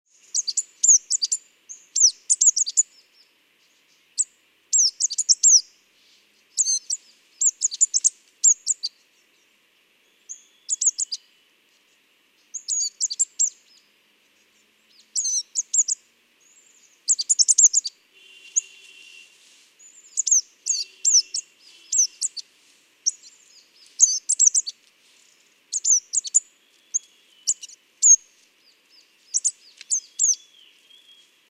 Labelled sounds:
Coal Tit (Periparus ater)
- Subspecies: melanolophus